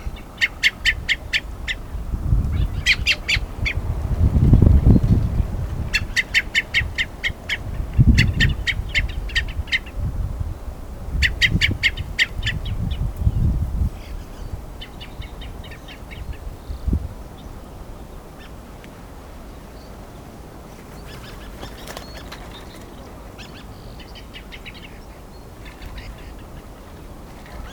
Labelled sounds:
Dusky Thrush (Turdus eunomus)